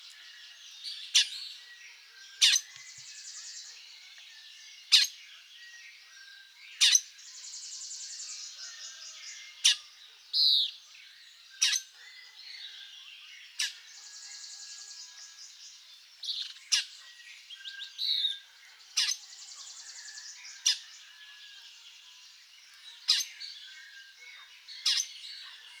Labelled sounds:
White-throated Towhee (Melozone albicollis)
- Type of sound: call
- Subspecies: albicollis
- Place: San Pablo Etla, San Pablo Etla, Oaxaca, Mexico
- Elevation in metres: 1800
- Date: 2022-06-15 06:51